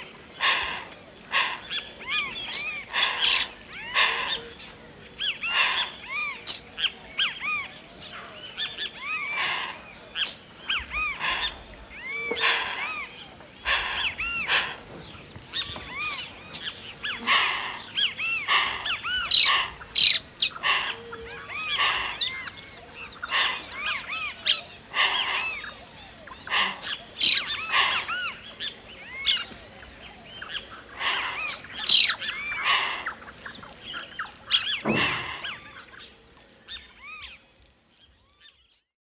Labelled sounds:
Hoatzin (Opisthocomus hoazin)
- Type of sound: call